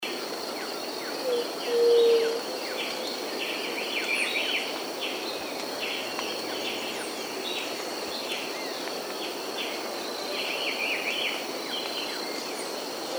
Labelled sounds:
White-tipped Dove (Leptotila verreauxi)
- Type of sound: song
- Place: Ubatuba, SP. Corcovado, Brazil
- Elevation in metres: 20
- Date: 1997-12-06 06:31